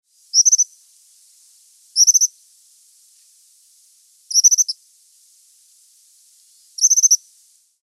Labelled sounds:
Tropical Kingbird (Tyrannus melancholicus)
- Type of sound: song
- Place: Puente Barral, 25 de Mayo, Buenos Aires, Argentina
- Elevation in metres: 25
- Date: 2006-02-17